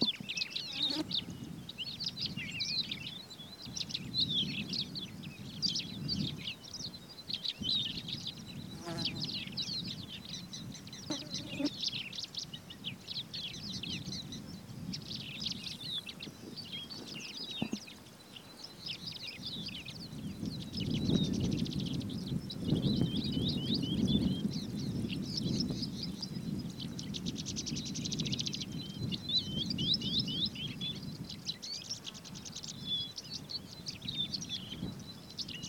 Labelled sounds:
Melodious Lark (Mirafra cheniana)
- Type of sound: song